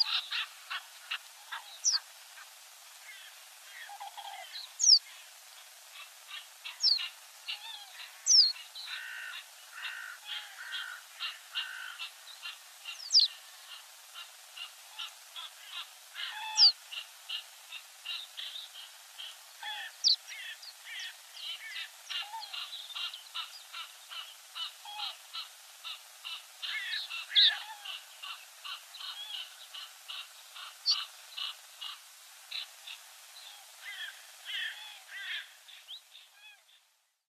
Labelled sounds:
Common Reed Bunting (Emberiza schoeniclus)
- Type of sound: call